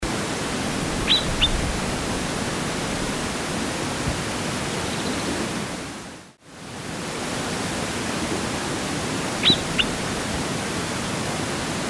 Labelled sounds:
D'Orbigny's Chat-Tyrant (Ochthoeca oenanthoides)
- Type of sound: call
- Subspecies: oenanthoides
- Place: La Rioja: near Tres Piedras, Serranías del Famatina, Argentina
- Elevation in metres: 3140
- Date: 2019-11-03 08:32